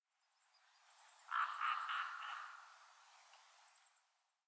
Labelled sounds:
Northern Raven (Corvus corax)
- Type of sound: call
- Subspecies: canariensis
- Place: Isora (near Adeje), Santa Cruz de Tenerife, Canarias, Spain
- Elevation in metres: 2100
- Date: 2016-02-17 09:30